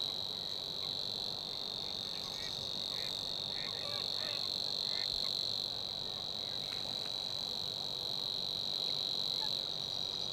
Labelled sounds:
Savi's Warbler (Locustella luscinioides)
- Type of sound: song